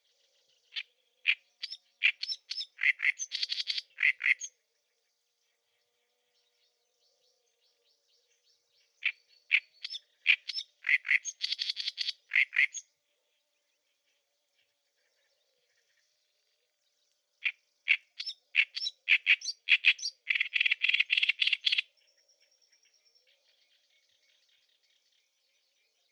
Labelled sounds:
Oriental Reed Warbler (Acrocephalus orientalis)
- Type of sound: song